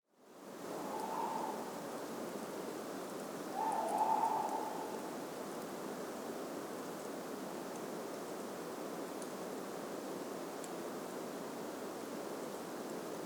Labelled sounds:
Tawny Owl (Strix aluco)
- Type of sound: song
- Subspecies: willkonskii
- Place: Makarud, Mazandaran Province, Iran
- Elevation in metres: 1400
- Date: 2022-04-20 02:30